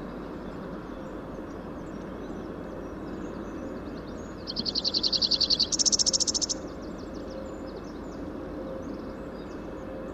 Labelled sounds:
Cirl Bunting (Emberiza cirlus)
- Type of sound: song